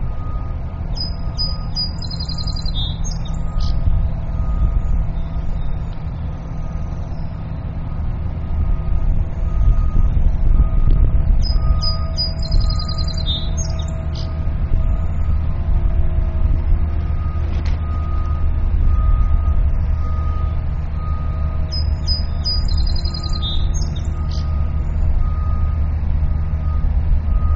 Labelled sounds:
Song Sparrow (Melospiza melodia)
- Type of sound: song